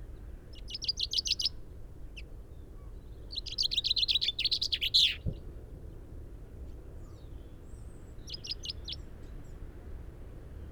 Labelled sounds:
Common Chaffinch (Fringilla coelebs)
- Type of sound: song